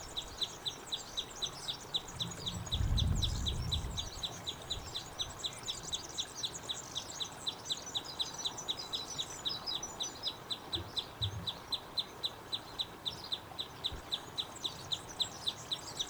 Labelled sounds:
Wood Sandpiper (Tringa glareola)
- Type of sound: alarm call